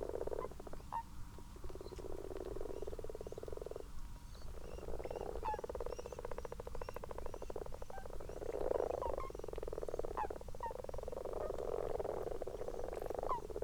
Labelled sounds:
Common Frog (Rana temporaria)
- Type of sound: advertisement call